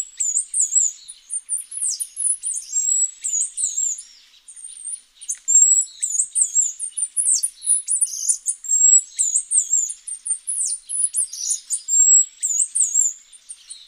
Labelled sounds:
Chestnut-capped Brushfinch (Arremon brunneinucha)
- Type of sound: song